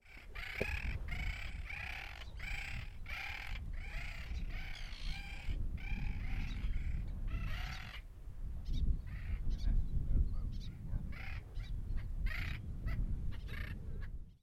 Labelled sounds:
Bridled Tern (Onychoprion anaethetus)
- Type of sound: call
- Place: Abu Dhabi, United Arab Emirates
- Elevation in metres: 0
- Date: 2015-05-15 09:30